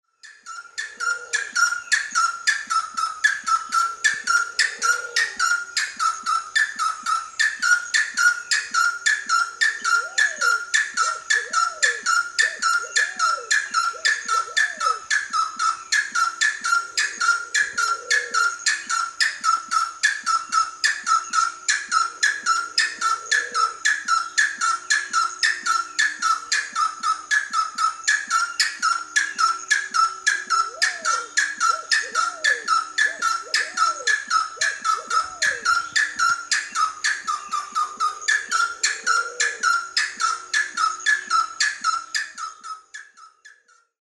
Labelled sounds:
Brown Wood Rail (Aramides wolfi)
- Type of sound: song
- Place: Near Pedro Vicente Maldonado, Pichincha, Ecuador
- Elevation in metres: 450
- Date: 2008-07-19 08:25
- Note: Inital 4 seconds cut off; song bout went on for more than a minute. RTP